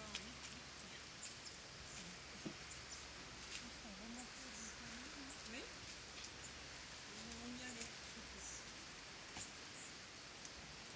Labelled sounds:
Mediterranean Flycatcher (Muscicapa tyrrhenica)
- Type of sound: call